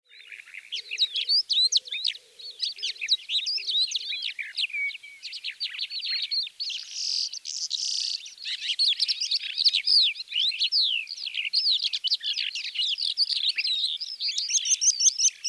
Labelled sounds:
Calandra Lark (Melanocorypha calandra)
- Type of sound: song
- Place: Campo de Belchite (near Belchite), Zaragoza, Aragón, Spain
- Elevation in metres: 260
- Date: 2017-04-29 09:00
- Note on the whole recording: from ground